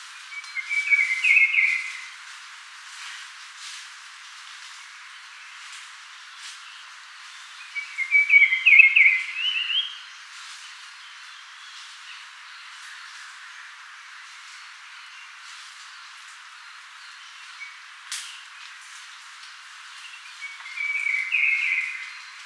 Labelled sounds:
Dapple-throat (Arcanator orostruthus)
- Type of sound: song
- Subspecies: sanjei
- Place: Vikongwa camp and general area, Ndundulu, Udzungwa Mts, Tanzania
- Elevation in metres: 1360
- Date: 2018-11-02 07:40